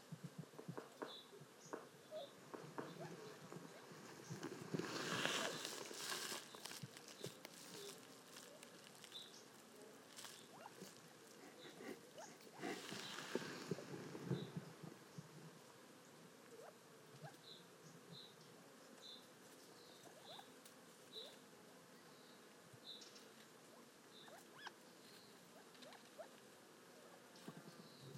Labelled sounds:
Gambel's Quail (Callipepla gambelii)
- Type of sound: call